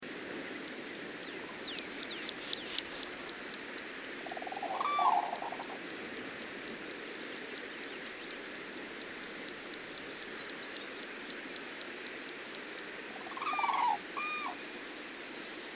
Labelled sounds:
Common Crane (Grus grus)
- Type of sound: call, song
- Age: adult
- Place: Kautokeino, Kautokeino kommune, Troms og Finnmark, Norway
- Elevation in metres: 360
- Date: 2023-06-25 05:00